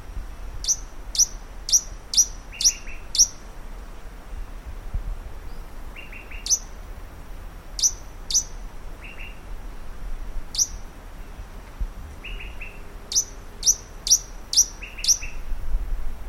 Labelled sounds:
Brown Violetear (Colibri delphinae)
- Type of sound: song?